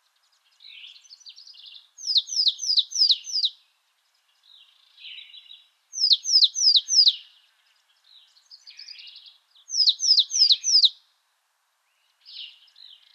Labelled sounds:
Dark-eyed Junco (Junco hyemalis)
- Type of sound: song